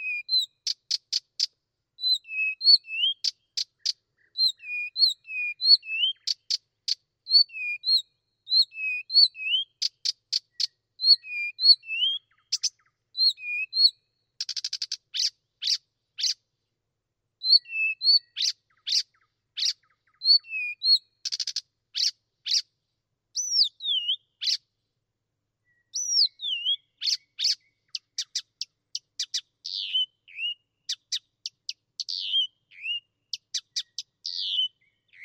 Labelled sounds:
Blyth's Reed Warbler (Acrocephalus dumetorum)
- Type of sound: song